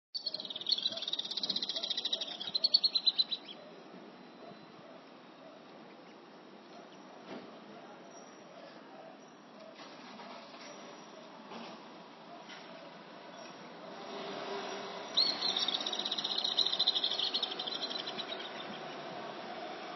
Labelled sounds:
Alpine Swift (Tachymarptis melba)
- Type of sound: song
- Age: adult
- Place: İstanbul, Kadıköy, İstanbul, Turkey
- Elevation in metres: 10
- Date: 2020-09-06 20:00